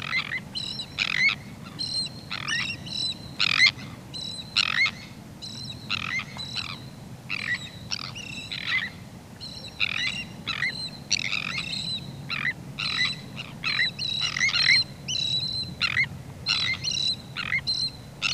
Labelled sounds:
Sandwich Tern (Thalasseus sandvicensis)
- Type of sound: nocturnal flight call